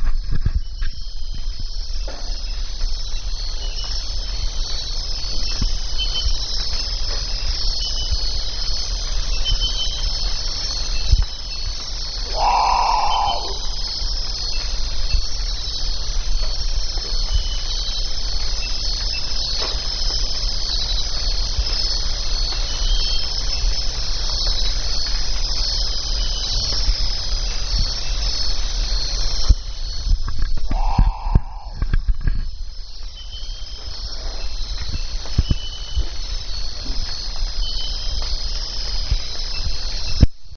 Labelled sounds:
Great Potoo (Nyctibius grandis)
- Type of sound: song